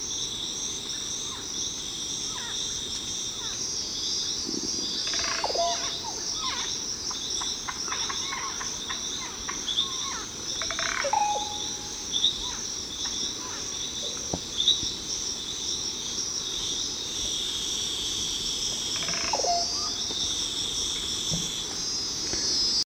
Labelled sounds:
Olive Oropendola (Psarocolius bifasciatus)